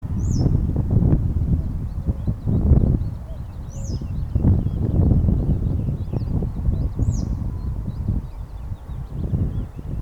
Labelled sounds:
Western Yellow Wagtail (Motacilla flava)
- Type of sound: song
- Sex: male
- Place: Purovsky District, Yamalo-Nenets Autonomous Okrug, Russian Federation
- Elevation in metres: 60
- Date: 2018-06-05 01:30